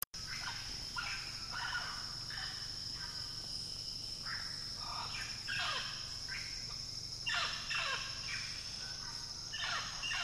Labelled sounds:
Southern Mealy Amazon (Amazona farinosa)
- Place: Explorer's Inn, Tambopata, Peru
- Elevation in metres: 100